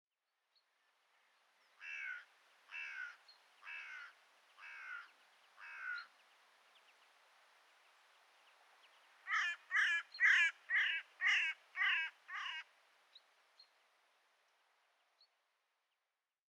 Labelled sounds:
Carrion Crow (Corvus corone)
- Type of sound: call, flight call
- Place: Westenschouwen, Schouwen-Duiveland, Zeeland, Netherlands
- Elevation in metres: 10
- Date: 2022-10-31 10:33